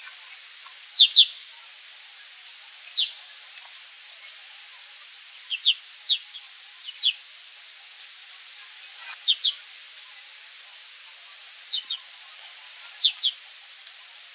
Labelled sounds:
Purple Martin (Progne subis)
- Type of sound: call
- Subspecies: hesperia
- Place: California Gulch, Santa Cruz Co., Arizona, United States
- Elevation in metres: 1100
- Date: 2015-06-06 9:30